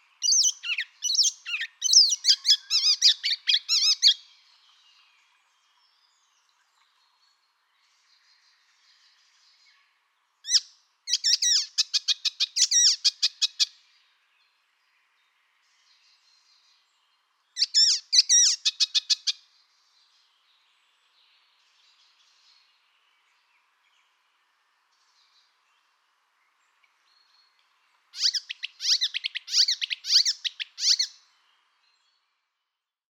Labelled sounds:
Icterine Warbler (Hippolais icterina)
- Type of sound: song